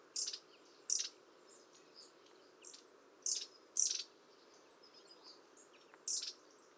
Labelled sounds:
Long-tailed Tit (Aegithalos caudatus)
- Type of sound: call
- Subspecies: europaeus
- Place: Carneville, Manche, Normandie, France
- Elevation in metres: 80
- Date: 2020-11-04 09:30